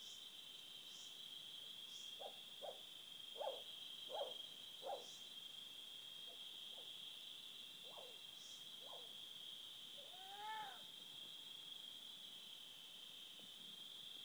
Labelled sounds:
Mottled Owl (Strix virgata)
- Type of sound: call